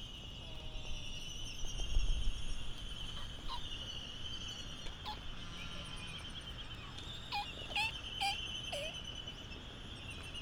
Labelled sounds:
Laysan Albatross (Phoebastria immutabilis)
- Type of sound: call